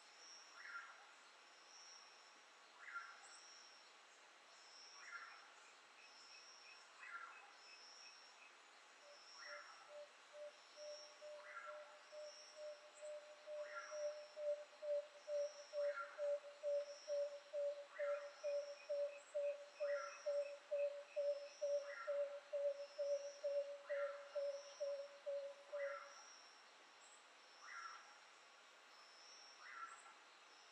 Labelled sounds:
Tawny-bellied Screech Owl (Megascops watsonii)
- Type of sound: song